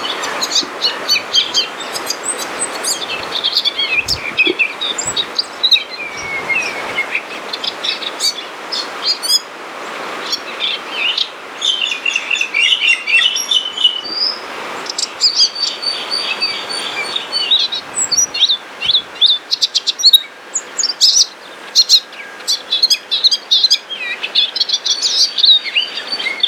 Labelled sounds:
Icterine Warbler (Hippolais icterina)
- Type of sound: call